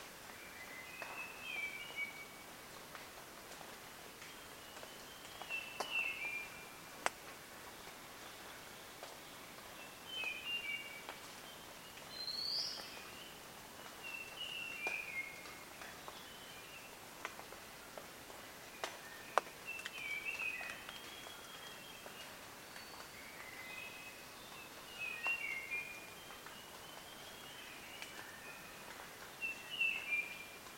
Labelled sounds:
Olive-flanked Ground Robin (Cossypha anomala)
- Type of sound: song